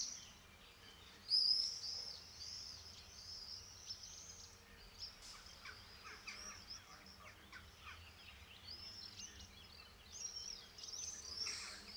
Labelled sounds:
Common Swift (Apus apus)
- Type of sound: flight call